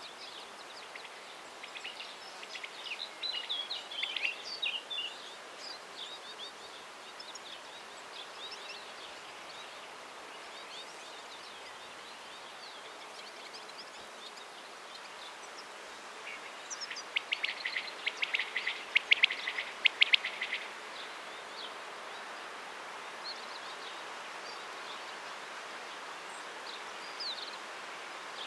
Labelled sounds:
Common Quail (Coturnix coturnix)
- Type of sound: song